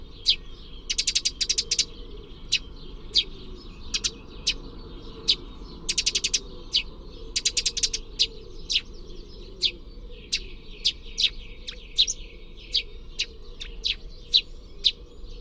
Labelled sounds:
Eurasian Tree Sparrow (Passer montanus)
- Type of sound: call
- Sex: male
- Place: Ryedale District (near Helperthorpe), North Yorkshire, England, United Kingdom
- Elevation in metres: 80
- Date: 2009-04-20 06:30